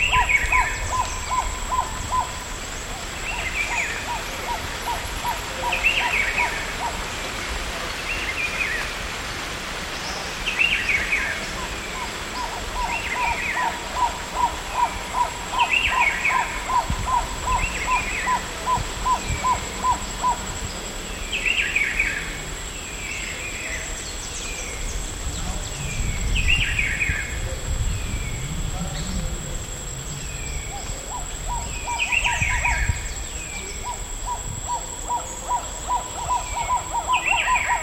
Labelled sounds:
Black-tailed Trogon (Trogon melanurus)
- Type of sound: song